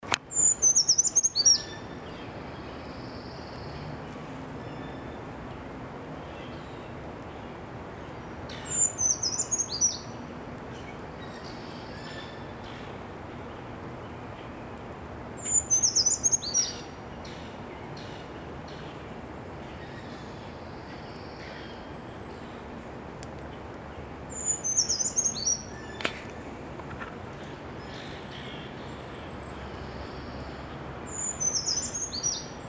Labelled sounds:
Brown Creeper (Certhia americana)
- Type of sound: song
- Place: Thoreau Pond, Estabrook Woods, Concord, Middlesex County, Massachusetts, United States
- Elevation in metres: 50
- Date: 2016-04-11 10:00